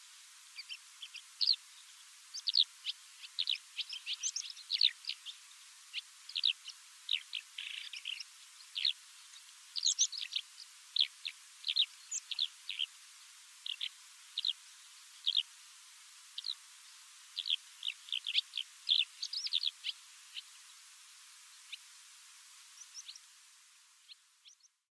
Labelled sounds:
Eurasian Skylark (Alauda arvensis)
- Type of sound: flight call